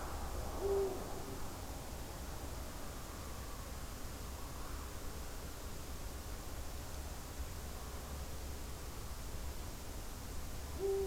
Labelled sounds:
Eurasian Eagle-Owl (Bubo bubo)
- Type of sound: song